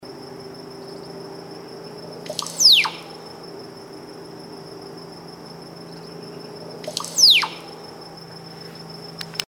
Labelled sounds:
Russet-backed Oropendola (Psarocolius angustifrons)
- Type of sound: song
- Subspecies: sincipitalis
- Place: Brisas, Colombia
- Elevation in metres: 1400
- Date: 2021-01-13 16:00